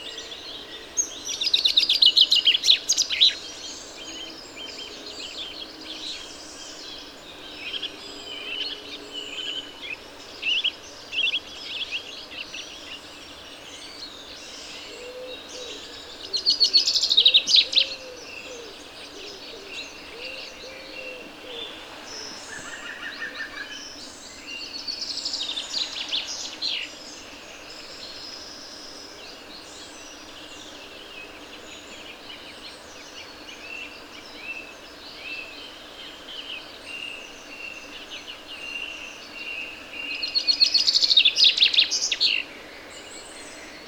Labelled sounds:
Common Chaffinch (Fringilla coelebs)
- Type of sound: song
- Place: Mauges-sur-Loire, Maine-et-Loire, Pays de la Loire, France
- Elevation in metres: 60
- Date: 2019-02-18 10:00